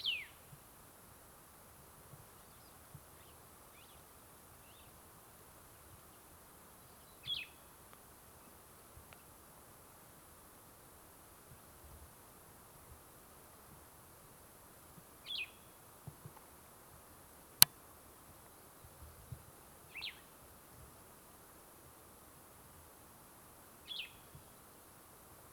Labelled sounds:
Plumbeous Vireo (Vireo plumbeus)
- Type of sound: song